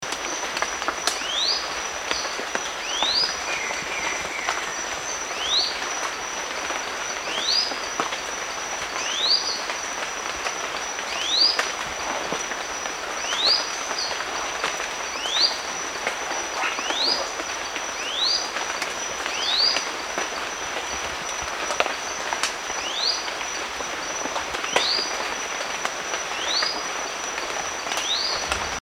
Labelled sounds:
Blue-crowned Manakin (Lepidothrix coronata)
- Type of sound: call
- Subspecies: caelestipileata
- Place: Mâncio Lima, State of Acre, Brazil
- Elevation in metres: 360
- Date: 2019-05-13 07:00